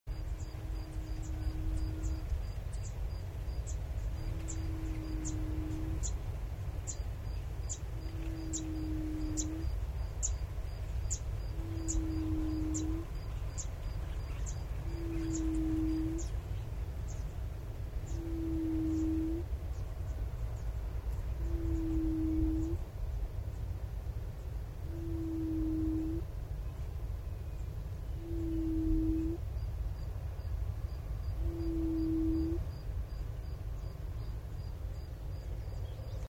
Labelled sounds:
Common Buttonquail (Turnix sylvaticus)
- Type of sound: song
- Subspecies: sylvaticus
- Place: sidi moussa-oualidia, el jadida, marruecos, Morocco
- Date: 2017-06-23